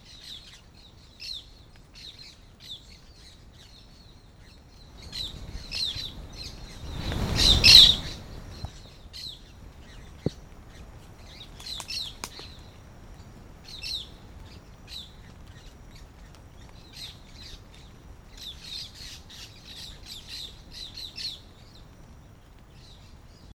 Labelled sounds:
Plain Parakeet (Brotogeris tirica)
- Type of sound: Call